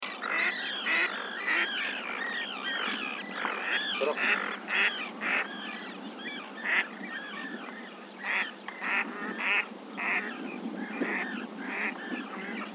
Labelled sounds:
Gadwall (Mareca strepera)
- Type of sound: flight call
- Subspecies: strepera
- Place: UB Ponds (sewage works) Ulaanbaatar, Mongolia
- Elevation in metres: 1300
- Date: 2013-05-13 15:40